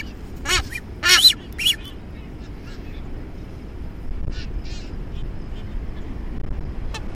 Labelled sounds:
Masked Booby (Sula dactylatra)
- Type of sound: call
- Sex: female, male
- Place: Tromelin Island, France
- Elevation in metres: 10
- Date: 2013-04-21 11:00
- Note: Calls of adult male (high pitched whistle) and female (lower pitched honking) from the nest